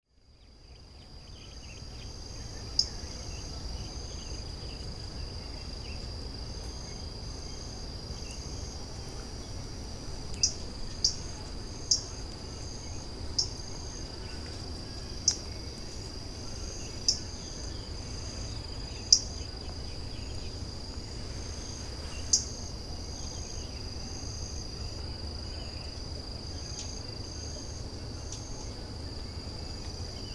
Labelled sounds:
Pallas's Grasshopper Warbler (Helopsaltes certhiola)
- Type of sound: call
- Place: Nam Kham Nature Reserve, Chiang Saen District, Chiang Rai, Thailand
- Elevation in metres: 360
- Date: 2014-01-14 08:25